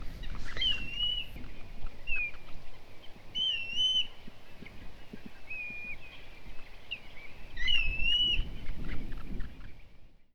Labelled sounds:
Grey Plover (Pluvialis squatarola)
- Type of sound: call
- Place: La Faute-sur-Mer, Vendée, Pays de la Loire, France
- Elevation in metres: 0
- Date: 2020-01-11 16:30